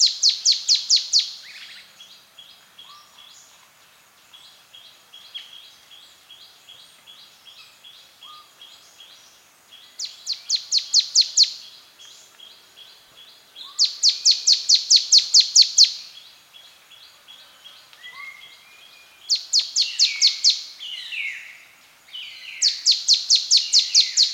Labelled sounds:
Rufescent Prinia (Prinia rufescens)
- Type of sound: call